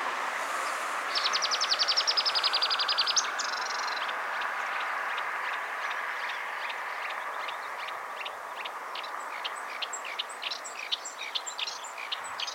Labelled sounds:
Marsh Warbler (Acrocephalus palustris)
- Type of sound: song